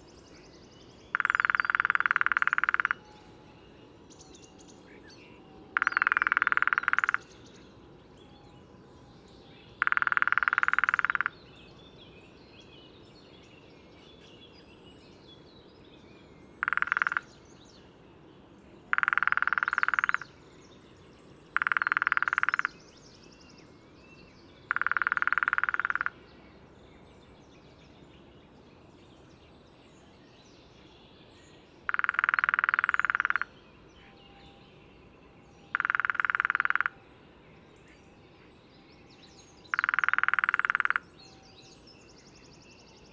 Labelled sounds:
Lesser Spotted Woodpecker (Dryobates minor)
- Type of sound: drumming